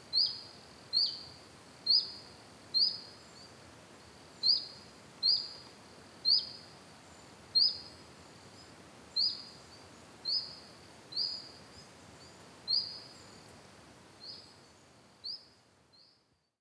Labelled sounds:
Common Chiffchaff (Phylloscopus collybita)
- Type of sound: call